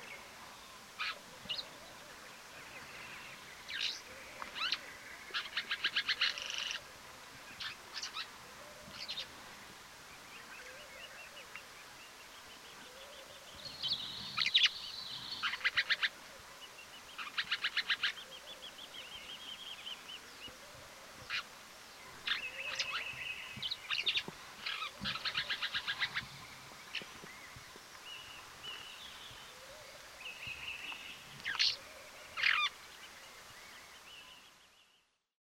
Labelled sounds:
Rock Martin (Ptyonoprogne fuligula)
- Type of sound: song